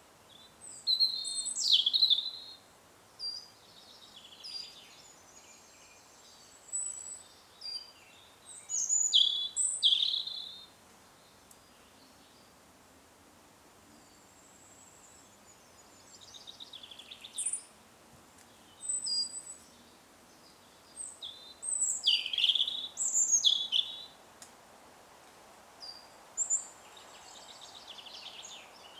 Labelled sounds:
European Robin (Erithacus rubecula)
- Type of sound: song